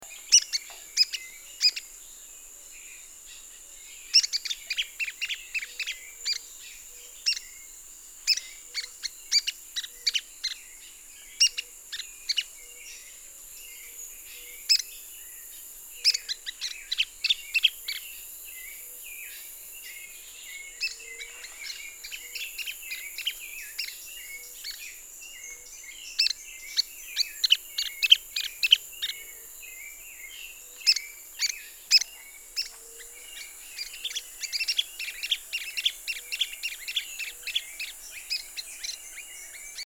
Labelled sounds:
Yellow Tyrannulet (Capsiempis flaveola)
- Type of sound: call
- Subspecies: semiflava
- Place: Las Esquinas Rainforest Lodge, Puntarenas, Costa Rica
- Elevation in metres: 50
- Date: 2011-02-07 10:00